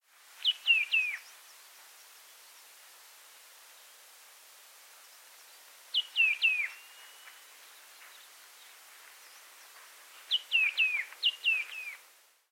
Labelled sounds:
Grey Tit (Melaniparus afer)
- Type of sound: song
- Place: Karoo Gariep Nature Reserve, Hanover, Northern Cape, South Africa
- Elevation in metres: 1300
- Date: 2020-10-18 05:27
- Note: Singing from within a bush near a rocky outcrop in the Karoo